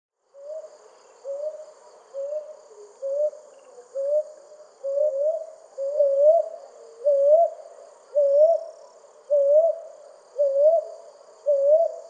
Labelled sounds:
Brown Hawk-Owl (Ninox scutulata)